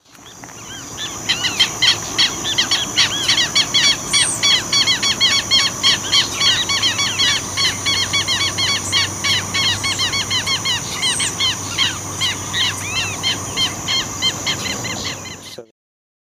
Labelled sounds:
Southern Lapwing (Vanellus chilensis)
- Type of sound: flight call
- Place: Corredores, Villa Neily--Calle La Papayera, Costa Rica
- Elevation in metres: 20
- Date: 2017-09-14 06:30
- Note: 2 birds flying overhead calling. Great Kiskadee on recording as well as calls of Dickcissels (breep nasal call) which were seen